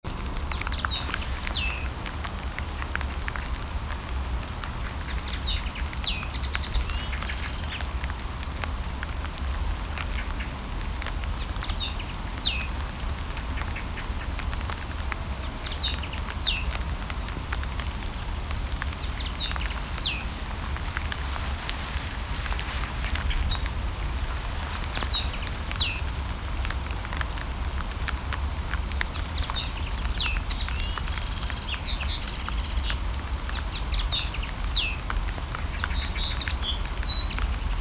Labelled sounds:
Common Linnet (Linaria cannabina)
- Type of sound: song
- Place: Savigny-lès-Beaune, Côte-d'Or, Bourgogne Franche-Comté, France
- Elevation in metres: 260
- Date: 2017-07-09 10:30
- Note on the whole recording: Sing just before a pouring rain from the top of a lone tree in the vineyards